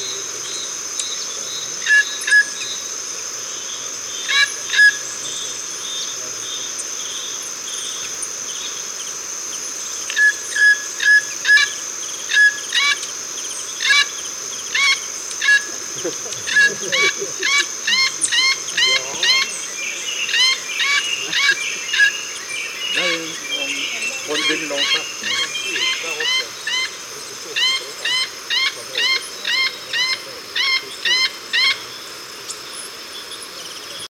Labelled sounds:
Plate-billed Mountain Toucan (Andigena laminirostris)
- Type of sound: call